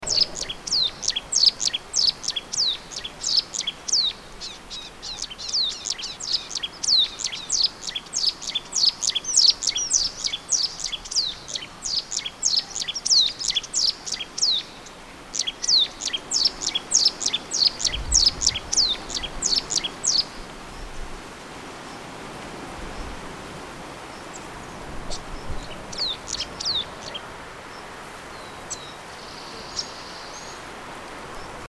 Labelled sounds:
Churring Cisticola (Cisticola njombe)
- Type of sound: song
- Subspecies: mariae
- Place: Malawi, Nyika NP, grassland nr Chowo Forest, Rumphi, Northern Region
- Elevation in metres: 2200
- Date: 2015-11-30 16:53
- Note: Probably same bird as XC311934